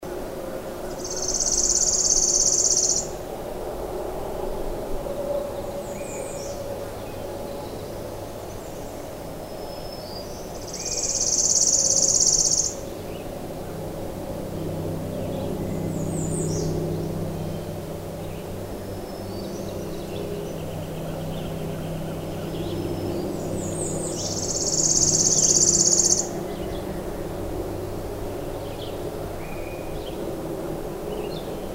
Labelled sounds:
Worm-eating Warbler (Helmitheros vermivorum)
- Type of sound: song
- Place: Cross Mountain, Norris, Tenessee, United States
- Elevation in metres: 1000
- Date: 2011-06-01